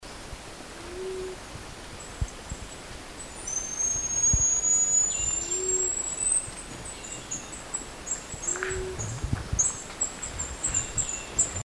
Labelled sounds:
Orange-breasted Fruiteater (Pipreola jucunda)
- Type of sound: song
- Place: Mashpi Road, Pichincha, Ecuador
- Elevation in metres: 1380
- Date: 2008-11-16 14:15
- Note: Long song from male